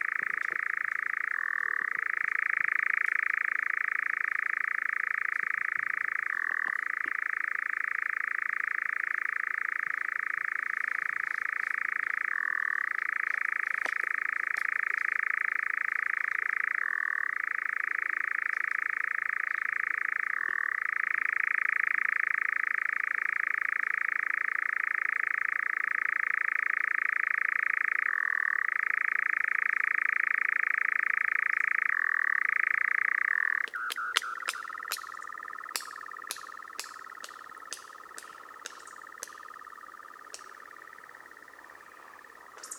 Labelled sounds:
European Nightjar (Caprimulgus europaeus)
- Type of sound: song